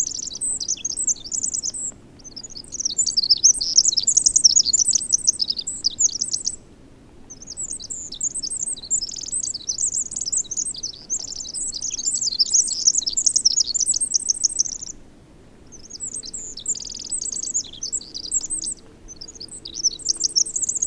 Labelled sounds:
Pacific Wren (Troglodytes pacificus)
- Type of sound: song